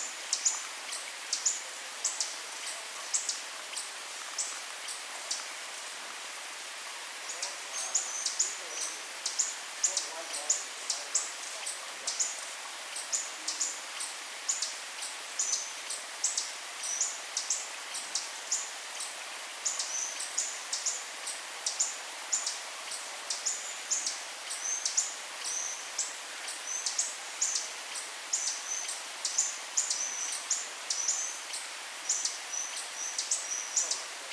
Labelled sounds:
Mexican Violetear (Colibri thalassinus)
- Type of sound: song